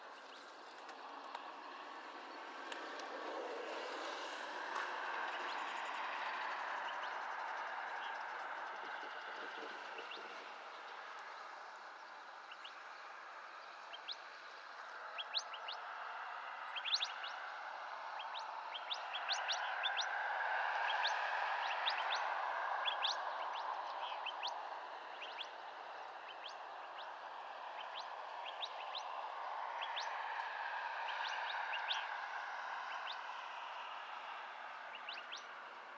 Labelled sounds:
Curve-billed Thrasher (Toxostoma curvirostre)
- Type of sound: call
- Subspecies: palmeri
- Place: Dragoon, Cochise County, Arizona, United States
- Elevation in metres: 1400
- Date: 2023-10-11 06:23